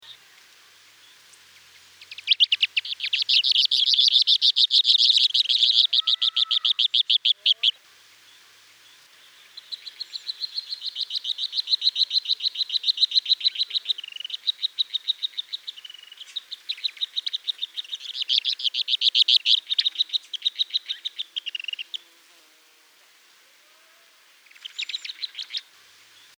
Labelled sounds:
Rufous-banded Miner (Geositta rufipennis)
- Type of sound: call, song
- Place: Farellones, Santiago, Chile
- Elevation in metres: 3900
- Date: 2014-03-09 12:00